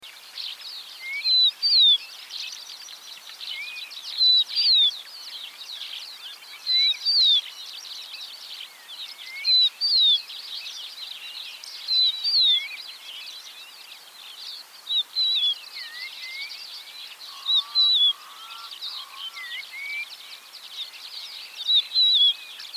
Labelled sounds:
Rufous-naped Lark (Mirafra africana)
- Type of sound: song
- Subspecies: athi
- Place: Lark Plains, nr Engikiret, Monduli, Arusha Region, Tanzania
- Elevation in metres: 1400
- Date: 2017-11-06 06:26